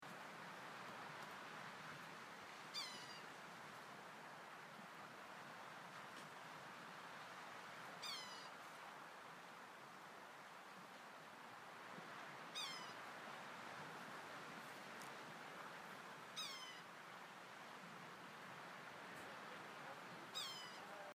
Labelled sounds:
Yellow-bellied Sapsucker (Sphyrapicus varius)
- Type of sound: call
- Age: juvenile
- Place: Thunder Cape Bird Observatory, Thunder Bay District, Ontario, Canada
- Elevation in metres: 180
- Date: 2015-10-04 17:00
- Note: Eating berries from a Mountain Mahogany tree about 15 ft above me